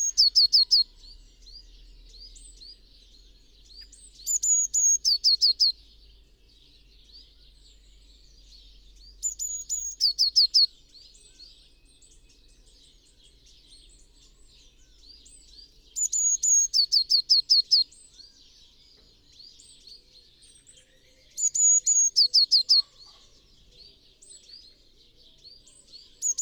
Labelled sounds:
Eurasian Blue Tit (Cyanistes caeruleus)